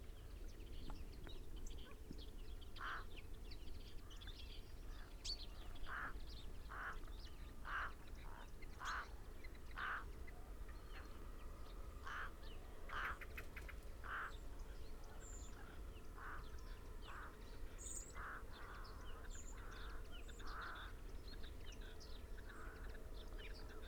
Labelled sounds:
Rook (Corvus frugilegus)
- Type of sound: call, flight call
- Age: adult
- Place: Ryedale District, (near West Lutton), North Yorkshire, England, United Kingdom
- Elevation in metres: 100
- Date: 2020-10-18 07:39